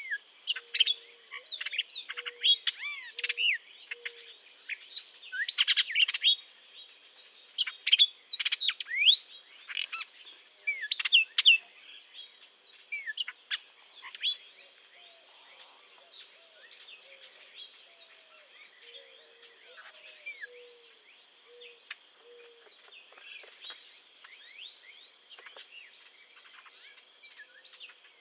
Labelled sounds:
Hooded Oriole (Icterus cucullatus)